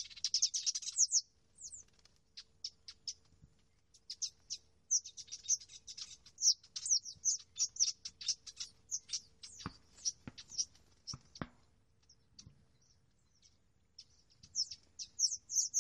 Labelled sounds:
Black-headed Weaver (Ploceus melanocephalus)